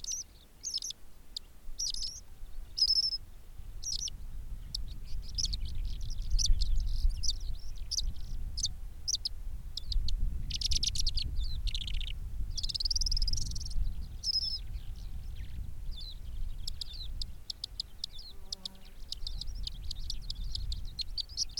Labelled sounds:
Turkestan Short-toed Lark (Alaudala heinei)
- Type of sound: song